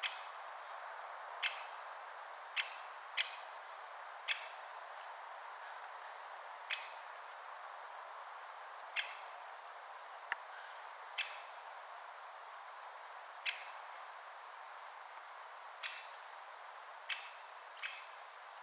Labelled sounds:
Great Spotted Woodpecker (Dendrocopos major)
- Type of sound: call